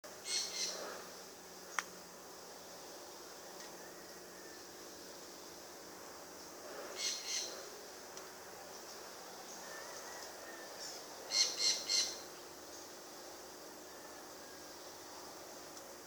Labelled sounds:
Green Jay (Cyanocorax luxuosus)
- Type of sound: call
- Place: Finca Cashapa (Sector Las Urupas), Rio Amarillo, Santa Rita, Copan, Honduras
- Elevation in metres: 800
- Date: 2014-12-01 10:00